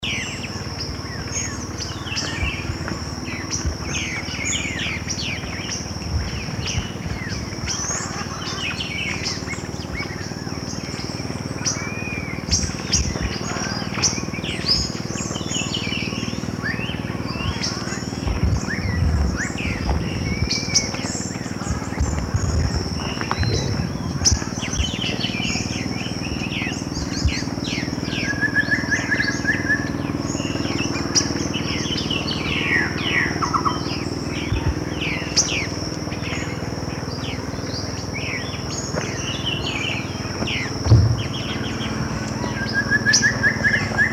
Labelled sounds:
Three-striped Flycatcher (Conopias trivirgatus)
- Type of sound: call
- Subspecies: berlepschi
- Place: Pando: N of Filadelfia, 1 km S of Río Tahuamanu, Bolivia
- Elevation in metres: 250
- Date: 2001-07-08 11:00